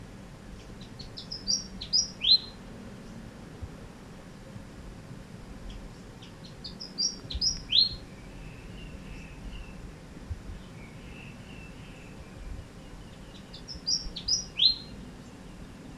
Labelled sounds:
Malaysian Pied Fantail (Rhipidura javanica)
- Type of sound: song
- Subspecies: longicauda
- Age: adult
- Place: Stapok area of Batu Kawa, Bahagian Kuching, Sarawak, Malaysia
- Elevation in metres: 10
- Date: 2021-04-15 06:52
- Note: Single specimen calling whilst perched